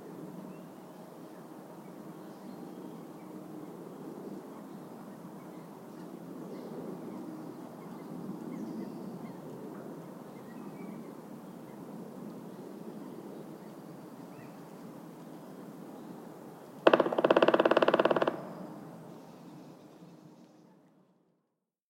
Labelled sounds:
Black Woodpecker (Dryocopus martius)
- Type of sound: drumming